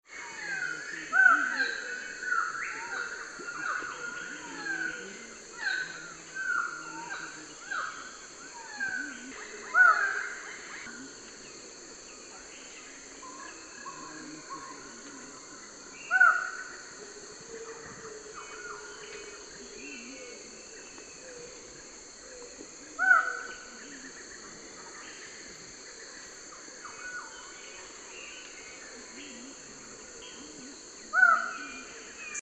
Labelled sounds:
Twelve-wired Bird-of-paradise (Seleucidis melanoleucus)
- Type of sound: call
- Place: Taja, Papua, Indonesia
- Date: 2009-08-04